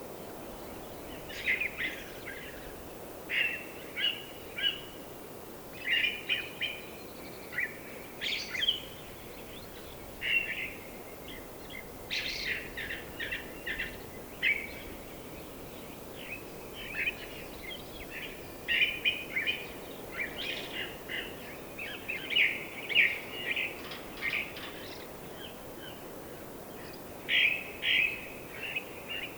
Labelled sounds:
Ring Ouzel (Turdus torquatus)
- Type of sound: song